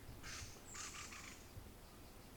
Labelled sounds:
Mistle Thrush (Turdus viscivorus)
- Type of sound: flight call
- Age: adult
- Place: Arrondissement de Mortagne-au-Perche (near Rémalard-en-Perche), Orne, Normandy, France
- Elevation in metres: 160
- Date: 2021-10-28 18:52